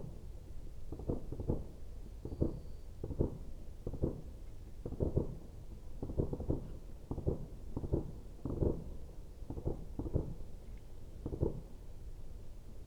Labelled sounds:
Tawny Owl (Strix aluco)
- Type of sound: call